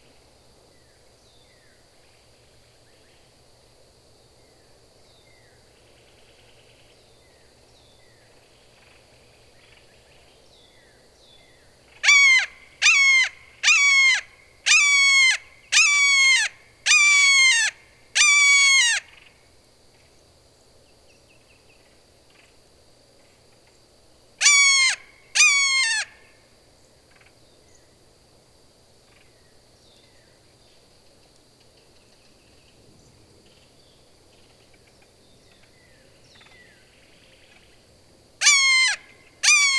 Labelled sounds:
Red-shouldered Hawk (Buteo lineatus)
- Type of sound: call